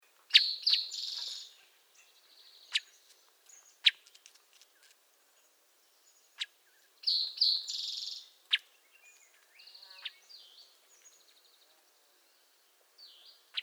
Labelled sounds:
Hepatic Tanager (Piranga hepatica)
- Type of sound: call
- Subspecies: hepatica
- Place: South Fork Cave Creek Canyon, Chiricahua Mountains, Cochise County, Arizona, United States
- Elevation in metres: 1600
- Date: 2020-07-12 08:11